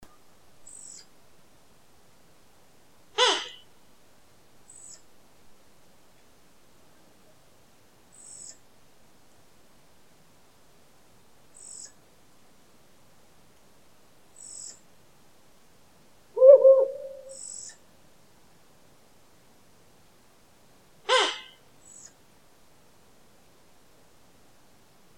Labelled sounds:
Himalayan Owl (Strix nivicolum)
- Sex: female, male
- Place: Sengor, Lhuntse, Bhutan
- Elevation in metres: 3000
- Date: 2023-04-22 20:30
- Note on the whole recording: Same as recording XC825362, but with noise reduction applied and normalised to -3db. Noise reduction in Spectral Layers has caused the results in 'clouding' effect around the vocalisations that are visible in teh sonogram